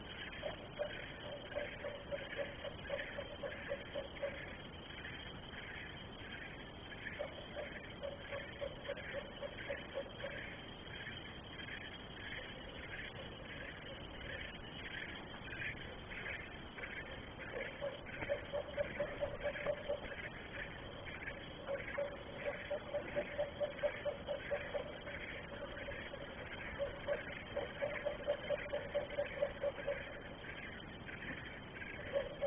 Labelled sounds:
Red-crowned Barbet (Psilopogon rafflesii)
- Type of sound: song
- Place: Panti Bird Sanctuary, Johor, Malaysia
- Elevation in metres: 30
- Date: 2015-04-22 10:30